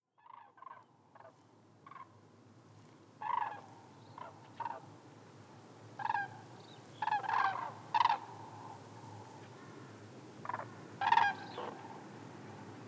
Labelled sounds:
Common Crane (Grus grus)
- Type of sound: flight call
- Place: Belval-en-Argonne, Marne, Grand Est, France
- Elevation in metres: 160
- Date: 2017-02-18 18:00